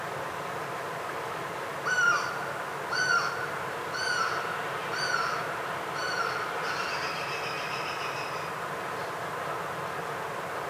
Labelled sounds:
Great Spotted Cuckoo (Clamator glandarius)
- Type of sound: nocturnal flight call
- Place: Montpellier, Hérault, Occitanie, France
- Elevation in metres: 40
- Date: 2022-03-27 01:31